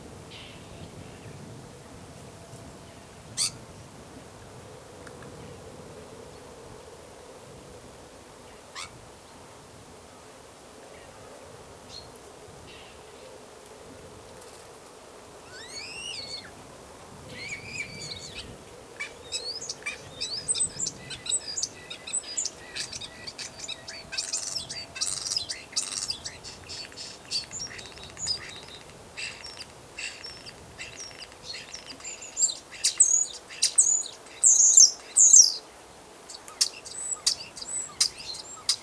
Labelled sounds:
Common Starling (Sturnus vulgaris)